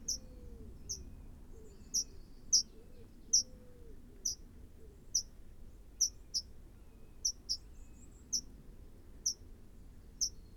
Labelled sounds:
Yellowhammer (Emberiza citrinella)
- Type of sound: call
- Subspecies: citrinella
- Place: Ryedale District, (near West Lutton), North Yorkshire, England, United Kingdom
- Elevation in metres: 90
- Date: 2019-08-05 08:12